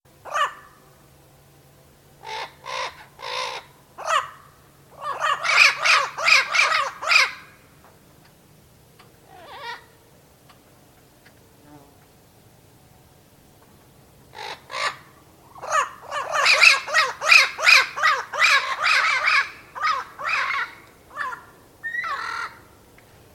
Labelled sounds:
Turquoise-fronted Amazon (Amazona aestiva)
- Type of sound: call, song
- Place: Alto Araguaia, Mato Grosso, Brazil
- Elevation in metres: 650
- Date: 2013-08-24 17:00